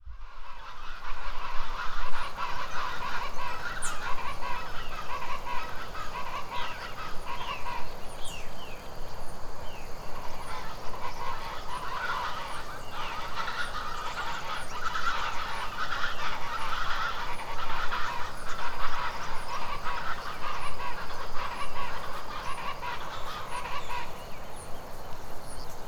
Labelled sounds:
Speckled Chachalaca (Ortalis guttata)
- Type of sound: song
- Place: Bosque El Algarrobo, Vereda San Pedro, Tamara, Casanare, Colombia
- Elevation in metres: 560
- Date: 2015-03-22 09:35